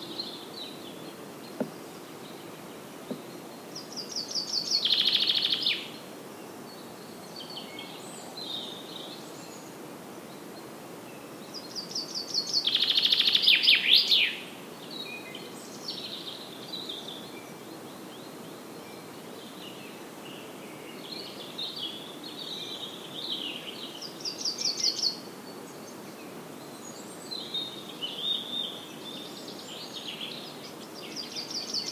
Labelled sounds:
Common Chaffinch (Fringilla coelebs)
- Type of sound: song